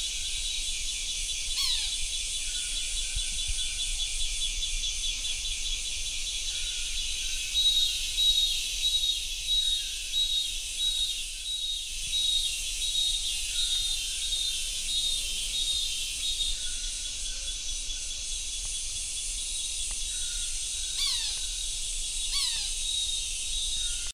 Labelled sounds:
Rufous-winged Woodpecker (Piculus simplex)
- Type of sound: call